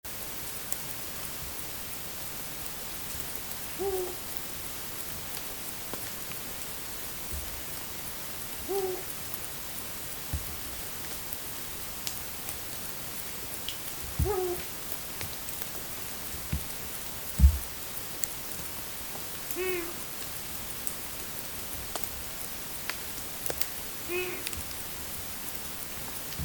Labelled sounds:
Long-eared Owl (Asio otus)
- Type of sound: call
- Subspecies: otus
- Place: Baile nan Granndach, Strath Spè, Na Gaidhealtachd, Scotland, United Kingdom
- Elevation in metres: 220
- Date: 2021-03-04 04:47